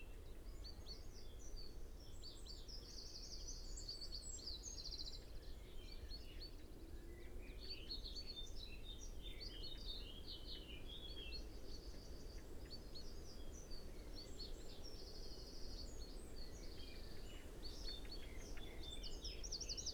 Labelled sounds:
Willow Warbler (Phylloscopus trochilus)
- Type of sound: song